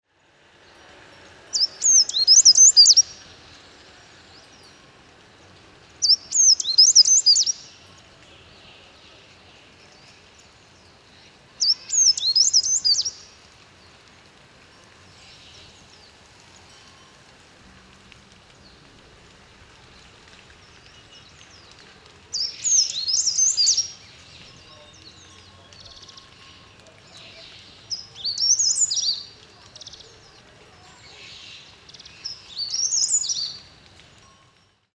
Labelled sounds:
Grey-hooded Warbler (Phylloscopus xanthoschistos)
- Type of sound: song
- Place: George Everest, Uttarakhand, India
- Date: 2019-04-17 10:23